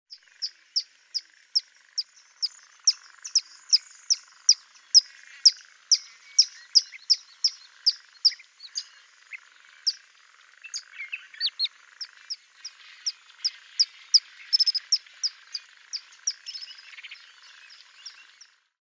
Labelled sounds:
Malachite Kingfisher (Corythornis cristatus)
- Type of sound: call
- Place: dam west of Chisamba, Central province, Zambia
- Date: 2017-12-04 08:00
- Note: Two birds chasing one another in flight